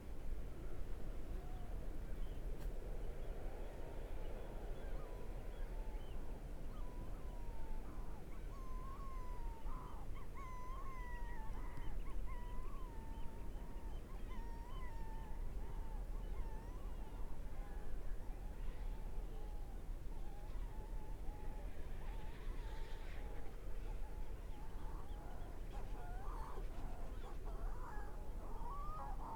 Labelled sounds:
Manx Shearwater (Puffinus puffinus)